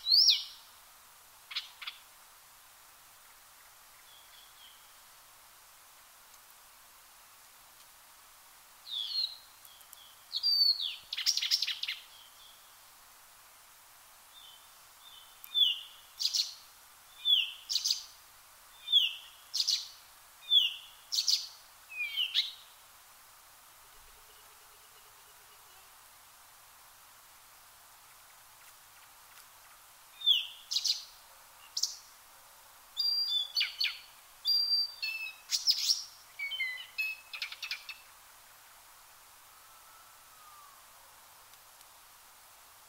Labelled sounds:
Blyth's Reed Warbler (Acrocephalus dumetorum)